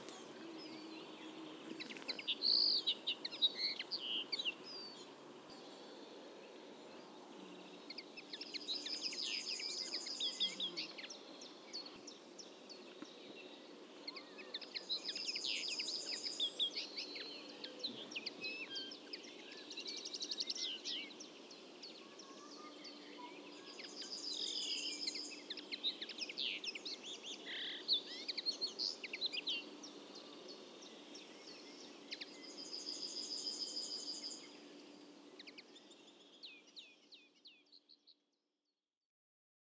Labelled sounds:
Common Linnet (Linaria cannabina)
- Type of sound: song